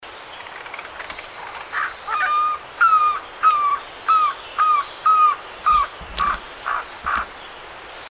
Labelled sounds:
Brown Mesite (Mesitornis unicolor)
- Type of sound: call
- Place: Chez Arol, Masoala NP, Madagascar
- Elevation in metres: 200
- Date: 2013-12-07 10:30